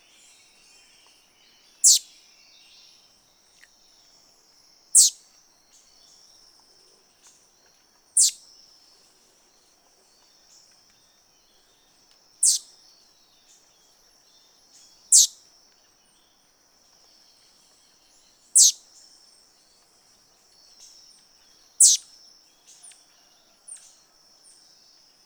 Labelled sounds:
Silver-throated Tanager (Tangara icterocephala)
- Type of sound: call